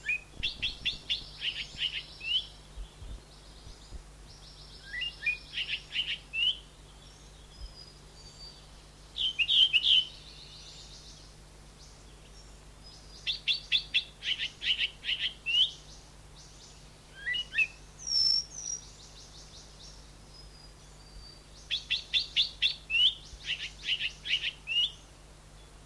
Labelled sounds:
Firethroat (Calliope pectardens)
- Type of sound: song